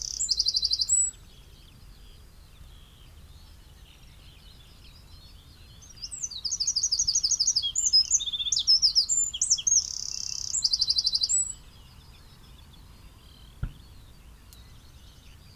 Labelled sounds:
Eurasian Wren (Troglodytes troglodytes)
- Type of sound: song